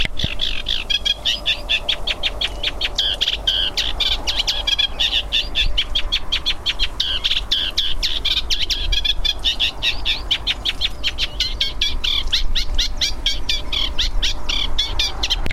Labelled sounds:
Eurasian Reed Warbler (Acrocephalus scirpaceus)
- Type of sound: song
- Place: Antwerpen, Antwerpen, Vlaams Gewest, Belgium
- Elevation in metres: 0
- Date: 2015-05-25 08:30